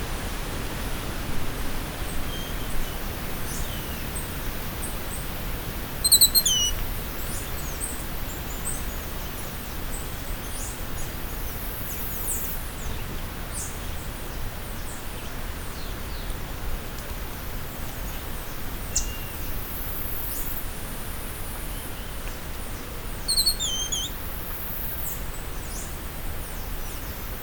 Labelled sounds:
Cinnamon Becard (Pachyramphus cinnamomeus)
- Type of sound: song